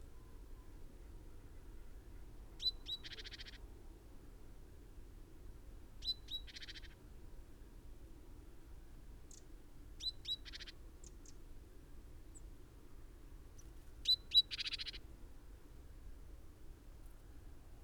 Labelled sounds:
Great Tit (Parus major)
- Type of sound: call
- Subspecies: newtoni
- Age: adult
- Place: Ryedale District (near Helperthorpe), North Yorkshire, England, United Kingdom
- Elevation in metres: 80
- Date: 2020-12-31 09:04
- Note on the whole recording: Great tit call ... dpa 4060s in parabolic to MixPre3 ... not edited ... background noise